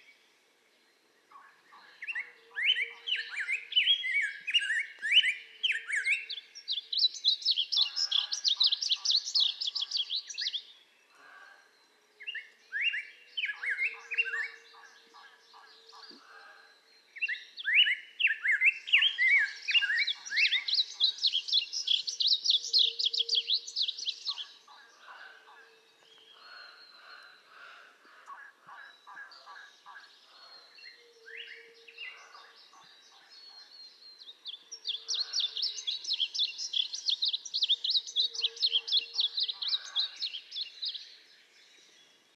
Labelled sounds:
Yellow Grosbeak (Pheucticus chrysopeplus)